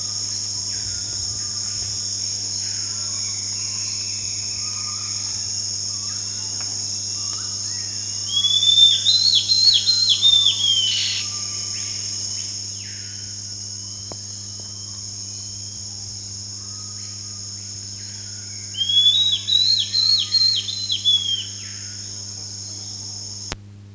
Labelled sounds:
Hairy-crested Antbird (Rhegmatorhina melanosticta)
- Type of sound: call